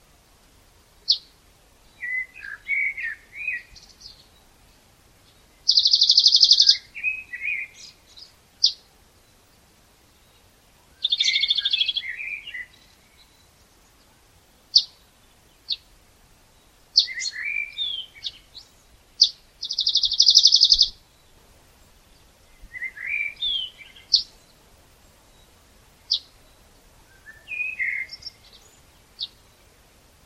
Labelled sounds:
Eastern Bonelli's Warbler (Phylloscopus orientalis)